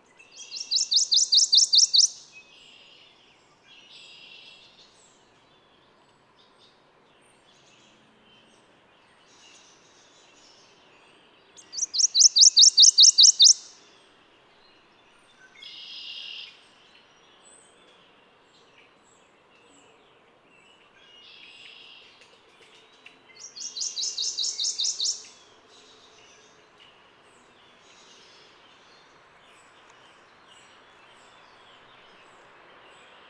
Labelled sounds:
Prothonotary Warbler (Protonotaria citrea)